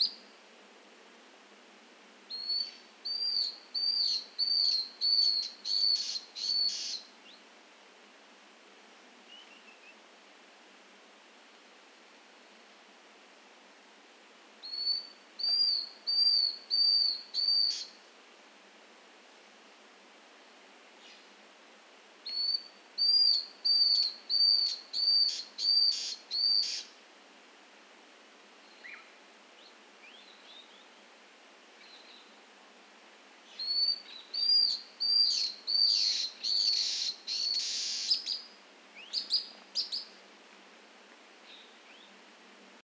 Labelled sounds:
Scaled Antbird (Drymophila squamata)